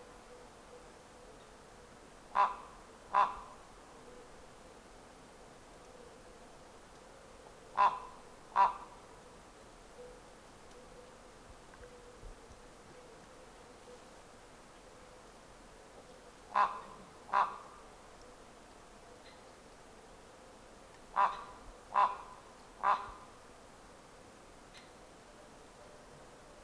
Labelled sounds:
Northern Raven (Corvus corax)
- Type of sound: call